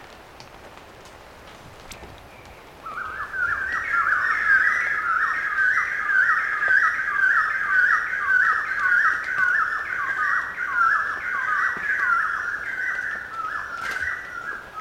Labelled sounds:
Chestnut Wood Quail (Odontophorus hyperythrus)
- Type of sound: song